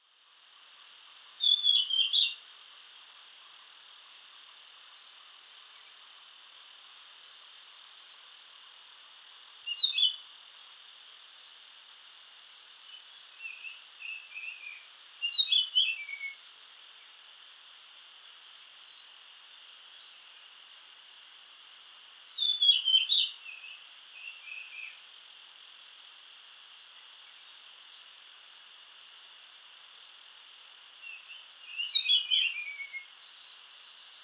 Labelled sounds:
Hainan Blue Flycatcher (Cyornis hainanus)
- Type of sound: song
- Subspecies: klossi
- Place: Tad Fane, Paksong KM38, Champasak, Laos
- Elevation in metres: 950
- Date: 2024-03-09 07:30